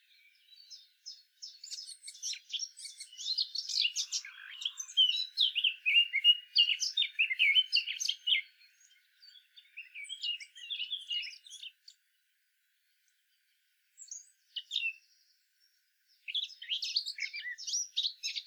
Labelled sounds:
Eurasian Blackcap (Sylvia atricapilla)
- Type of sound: song
- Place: Avully, Genève, Geneva, Switzerland
- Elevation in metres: 400
- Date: 2014-04-12 15:30